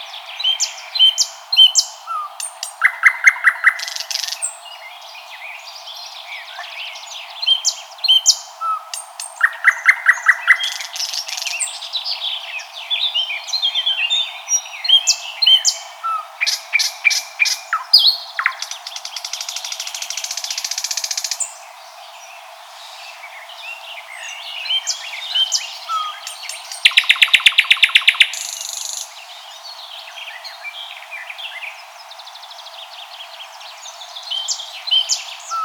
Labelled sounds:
Thrush Nightingale (Luscinia luscinia)
- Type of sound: song